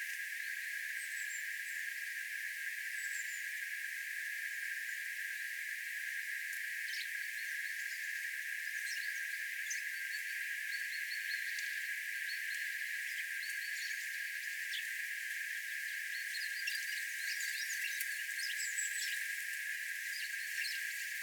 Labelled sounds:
Eurasian Tree Sparrow (Passer montanus)